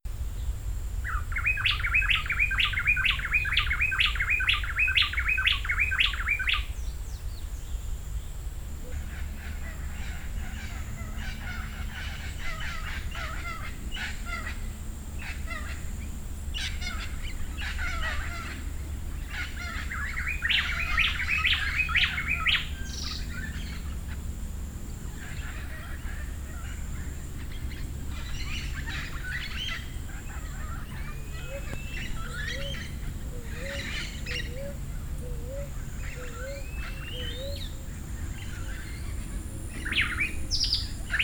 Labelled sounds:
Buff-breasted Wren (Cantorchilus leucotis)
- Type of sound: song
- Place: Finca Bayano (La Jagua Marsh), Panama
- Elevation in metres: 0
- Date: 2017-06-05 07:45